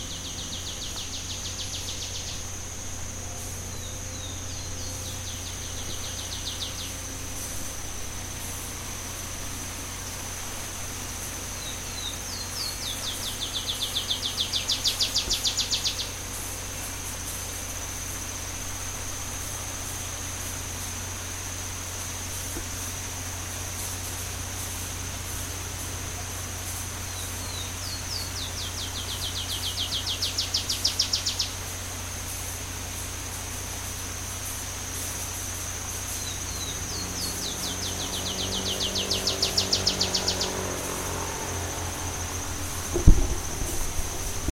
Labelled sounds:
Buff-rumped Warbler (Myiothlypis fulvicauda)
- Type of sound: song